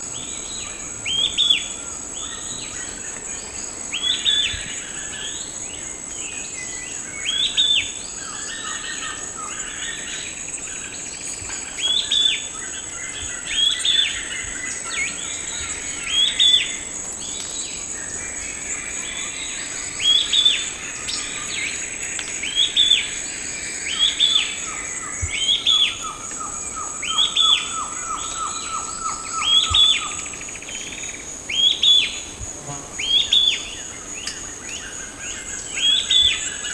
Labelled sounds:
Dot-backed Antbird (Hylophylax punctulatus)
- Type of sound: song
- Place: Noel Kempff Mercado National Park, El Ecanto, Bolivia
- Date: 2002-11-28 07:15
- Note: Perch height 2 m. Distance to mike: 8 m. long series of vocalisations by male in presence of female; neighbouring male songs can also be heard in this cut. Habitat: Evergreen lowland forest, Terra firme forest. Ref: NKM12A650